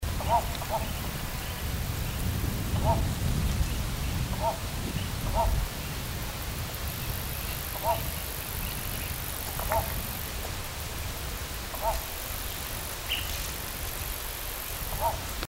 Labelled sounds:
Turquoise-browed Motmot (Eumomota superciliosa)
- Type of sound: call
- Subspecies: australis
- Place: La Ensenada, Costa Rica
- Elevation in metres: 10
- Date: 2014-01-17 09:30